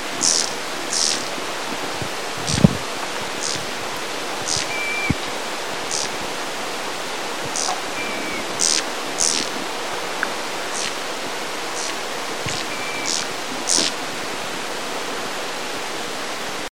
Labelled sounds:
Amethyst-throated Sunangel (Heliangelus amethysticollis)
- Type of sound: song?